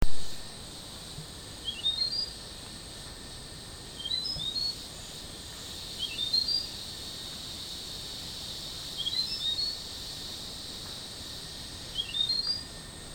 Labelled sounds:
Yellow-bellied Warbler (Abroscopus superciliaris)
- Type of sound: song
- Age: adult
- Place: Paletwa (near Samee), Mindat, Chin State, Myanmar
- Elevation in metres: 110
- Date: 2012-11-16 18:00